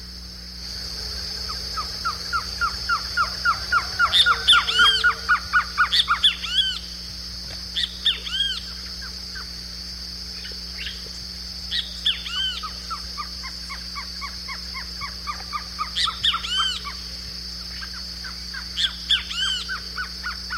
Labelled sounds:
Blue-crowned Trogon (Trogon curucui)
- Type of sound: song